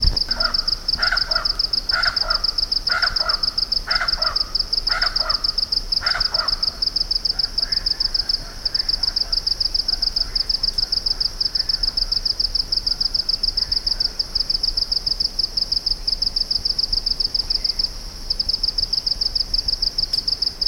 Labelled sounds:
Buff-browed Chachalaca (Ortalis superciliaris)
- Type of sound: song
- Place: Chapada das Mesas National Park, Carolina, Brazil
- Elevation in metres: 220
- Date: 2021-08-18 05:50